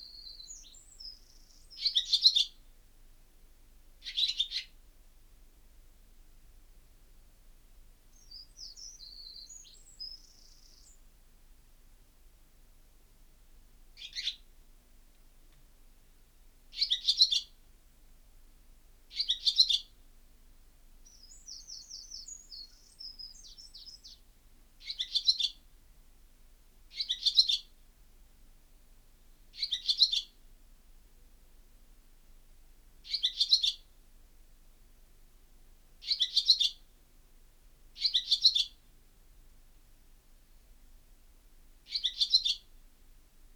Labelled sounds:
Barn Swallow (Hirundo rustica)
- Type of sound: song